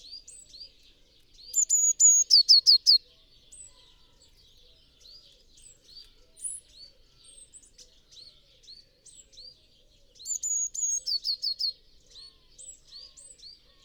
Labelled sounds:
Eurasian Blue Tit (Cyanistes caeruleus)